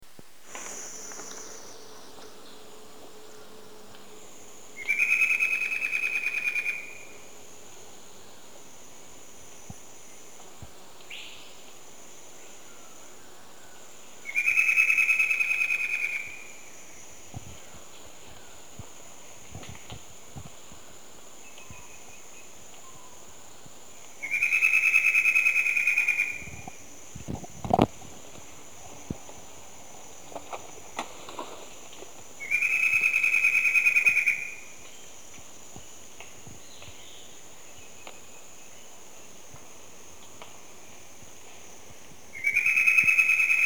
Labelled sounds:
Tapajos Fire-eye (Pyriglena similis)
- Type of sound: song
- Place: Tapajós National Forest, Brazil
- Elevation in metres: 40
- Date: 2001-06-11 08:00